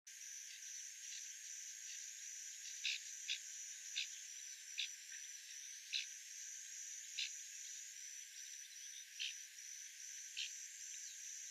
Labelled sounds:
African Reed Warbler (Acrocephalus baeticatus)
- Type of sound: call
- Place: brazo del este, sevilla, andalucía, Spain
- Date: 2015-08-01